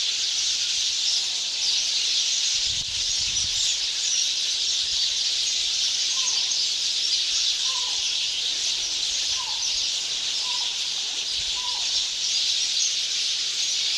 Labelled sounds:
House Sparrow (Passer domesticus)
- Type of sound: call